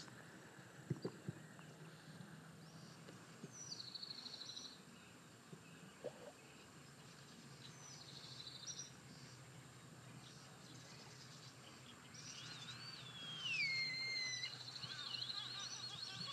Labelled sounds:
Great-tailed Grackle (Quiscalus mexicanus)
- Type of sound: song